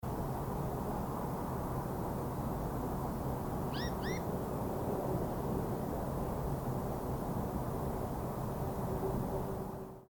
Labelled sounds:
Fieldfare (Turdus pilaris)
- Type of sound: nocturnal flight call
- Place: Pihlajamäki, Helsinki, Uusimaa, Finland
- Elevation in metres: 40
- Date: 2020-09-29 05:40